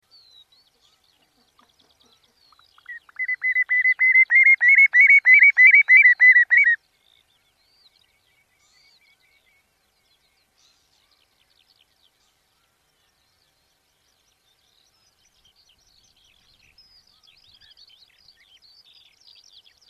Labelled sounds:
Common Redshank (Tringa totanus)
- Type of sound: call, song
- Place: Coastal meadows near Põgari-Sassi, Estonia
- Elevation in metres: 0
- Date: 2018-05-29 08:10